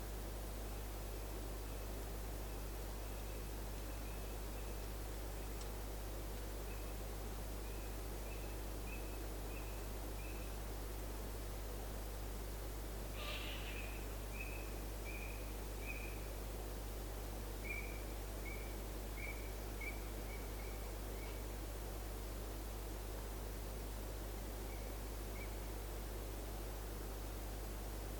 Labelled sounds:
Eurasian Teal (Anas crecca)
- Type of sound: nocturnal flight call
- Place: Sääre, Torgu vald, Saaremaa, Estonia
- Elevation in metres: 10
- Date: 2021-05-13 21:30